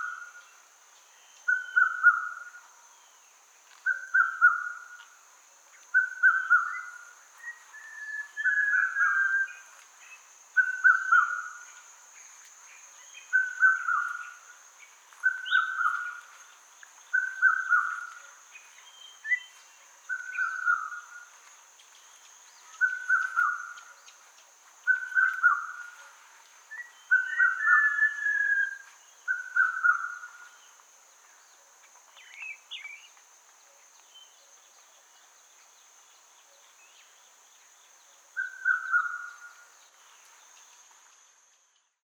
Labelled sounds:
Red-chested Cuckoo (Cuculus solitarius)
- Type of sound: song